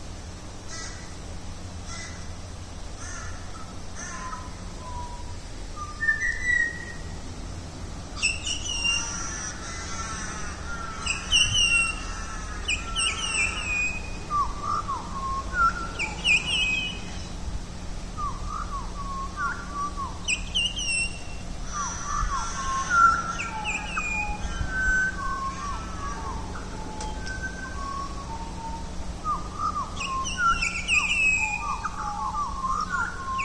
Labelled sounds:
Pied Butcherbird (Cracticus nigrogularis)
- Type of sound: song